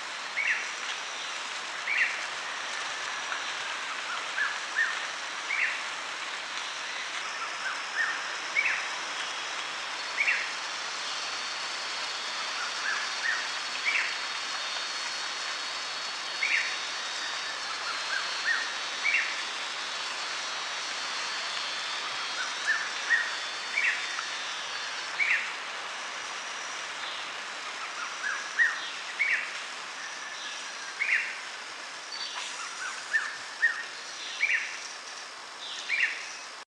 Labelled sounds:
Greyish Mourner (Rhytipterna simplex)
- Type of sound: dawn song